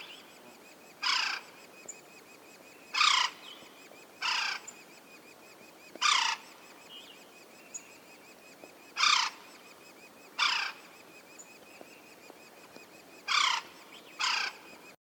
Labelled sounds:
Williamson's Sapsucker (Sphyrapicus thyroideus)
- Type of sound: alarm call